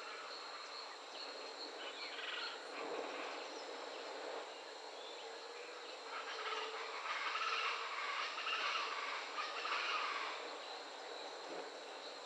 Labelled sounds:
White-bellied Chachalaca (Ortalis leucogastra)
- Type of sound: song